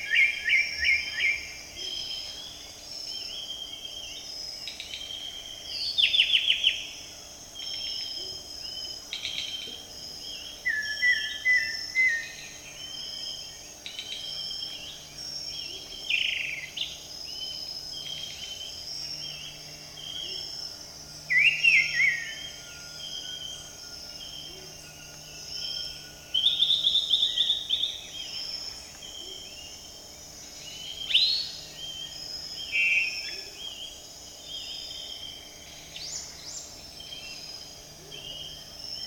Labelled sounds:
Lawrence's Thrush (Turdus lawrencii)